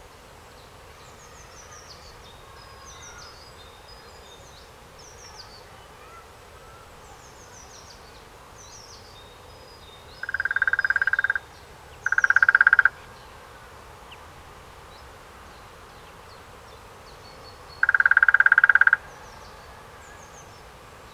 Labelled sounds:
Lesser Spotted Woodpecker (Dryobates minor)
- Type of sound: drumming